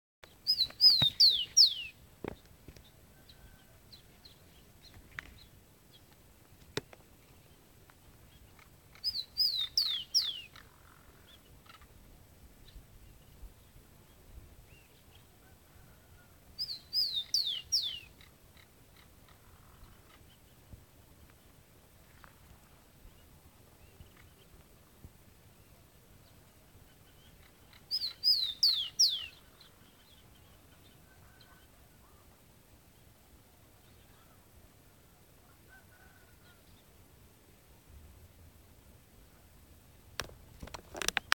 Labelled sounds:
Rufous-collared Sparrow (Zonotrichia capensis)
- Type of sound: song
- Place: Gravado no Olho Dagua Mago-Pão de Açúcar-Alagoas-Brasil, Brazil
- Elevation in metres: 500
- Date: 2012-06-11 09:40
- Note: cantava em uma barauna